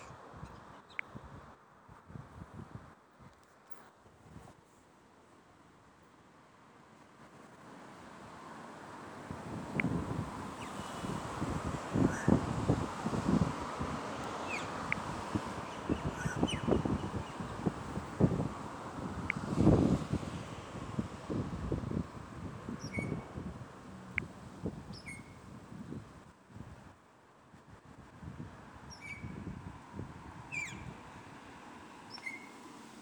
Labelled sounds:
Australasian Figbird (Sphecotheres vieilloti)
- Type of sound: song